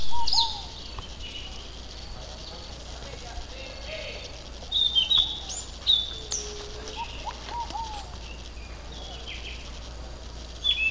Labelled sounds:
Ruddy Pigeon (Patagioenas subvinacea)
- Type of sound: song
- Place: El Blanquito, Parque Nacional Yacambú, Lara, Venezuela
- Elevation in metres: 1600
- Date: 2016-03-24 07:54
- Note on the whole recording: Dosel de Borde del bosque nublado, muy abundante